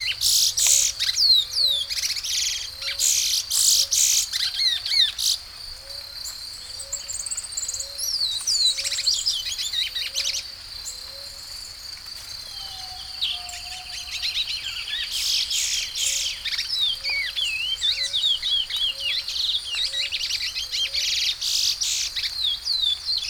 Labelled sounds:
Chestnut-bellied Seed Finch (Sporophila angolensis)
- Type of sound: call, song
- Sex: male
- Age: juvenile
- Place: inland from Joinville ('Santo do Pirai'), Santa Catarina [approx location], Brazil
- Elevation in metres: 20
- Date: 2017-08-30 07:00